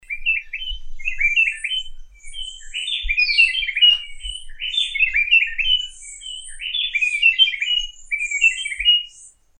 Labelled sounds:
Grey-breasted Wood Wren (Henicorhina leucophrys)
- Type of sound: song
- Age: adult
- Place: Altaquer, RN Rio Nambi, Narino, Colombia
- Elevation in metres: 1350
- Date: 2006-10-22 08:30